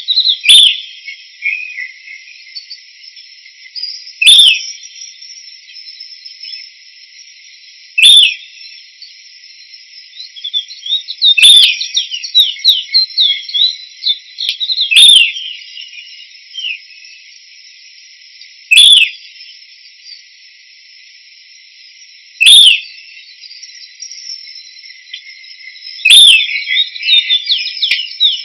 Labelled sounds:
Chestnut-bellied Seed Finch (Sporophila angolensis)
- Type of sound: song